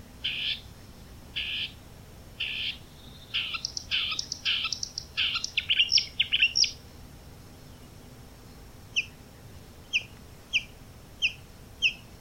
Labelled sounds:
Marsh Warbler (Acrocephalus palustris)
- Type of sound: song